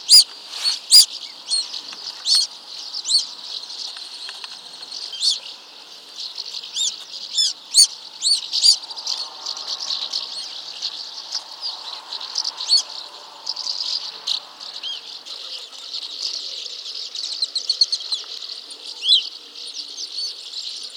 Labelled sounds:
Alpine Swift (Tachymarptis melba)